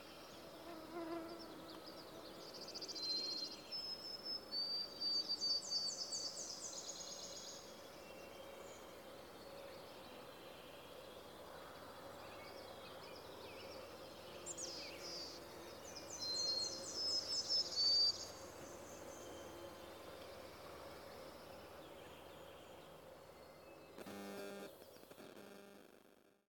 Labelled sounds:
White-throated Sparrow (Zonotrichia albicollis)